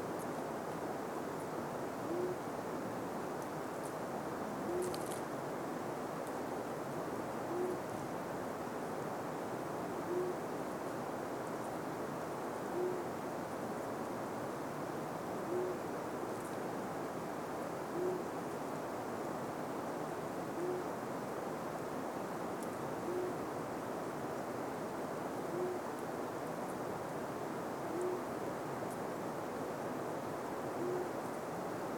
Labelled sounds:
Long-eared Owl (Asio otus)
- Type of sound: song